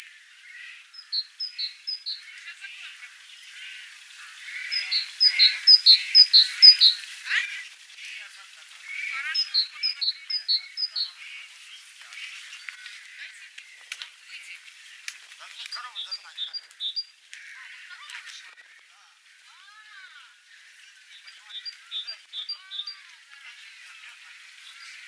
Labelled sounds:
Great Tit (Parus major)
- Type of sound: song
- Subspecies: bokharensis
- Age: adult
- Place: Dmitrievka, Ile District, Almaty Province, Kazakhstan
- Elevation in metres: 600
- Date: 2023-05-16 14:30